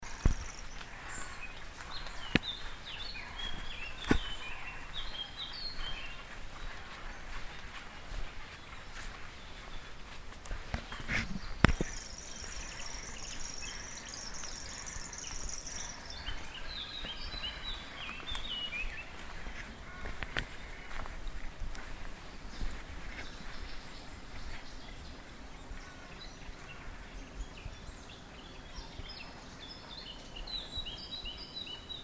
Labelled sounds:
Common Grasshopper Warbler (Locustella naevia)
- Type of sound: song
- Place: Angera, Varese, Lombardia, Italy
- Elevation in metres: 190
- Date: 2015-05-03 10:30
- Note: I heard this bird in proximity of a swamp, however sourrounded by a mixed woodland. From reedbeds inside the marsh, Reed Warbler were heared singing too. The song was given from a shrub. Could it be a Grasshopper Warbler? What do you think? Thanks, Fabrizio